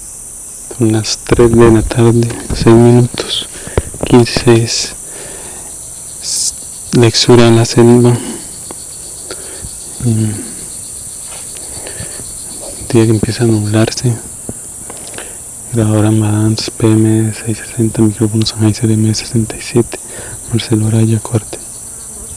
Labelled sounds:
Long-billed Hermit (Phaethornis longirostris)
- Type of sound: song